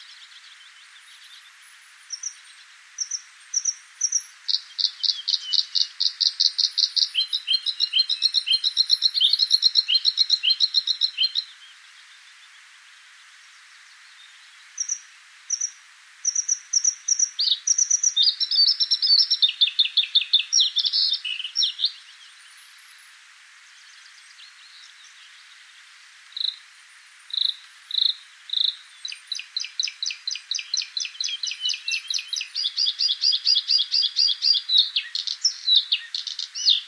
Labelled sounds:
Bluethroat (Luscinia svecica)
- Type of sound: song